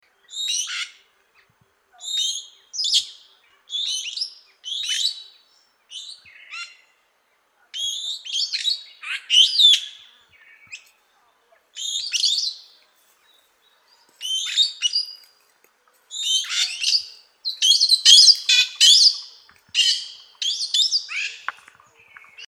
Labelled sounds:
Yellow-fronted Parrot (Poicephalus flavifrons)
- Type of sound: call
- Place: Wondo Genet, Oromia, Ethiopia
- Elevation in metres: 2100
- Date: 2015-12-23